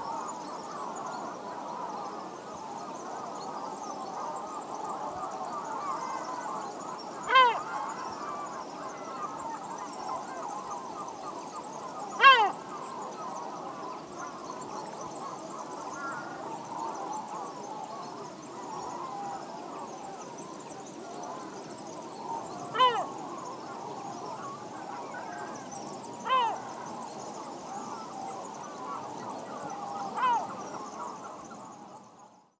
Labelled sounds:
Yellow-legged Gull (Larus michahellis)
- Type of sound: flight call